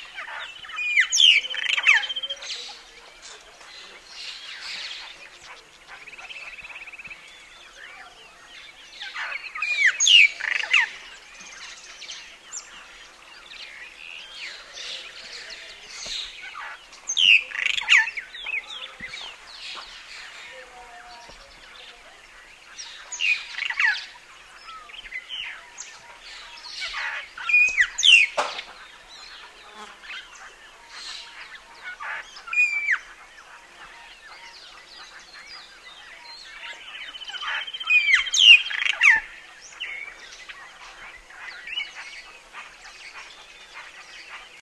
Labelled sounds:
Rüppell's Starling (Lamprotornis purpuroptera)
- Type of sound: song